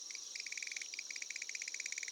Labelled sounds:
Savi's Warbler (Locustella luscinioides)
- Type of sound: alarm call
- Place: Gif-sur-Yvette, Essonne, Île-de-France, France
- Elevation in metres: 70
- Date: 2020-05-30 04:00